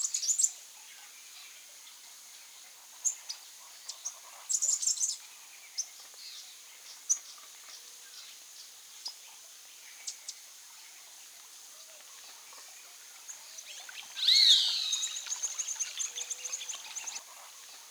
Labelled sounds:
White-eared Conebill (Conirostrum leucogenys)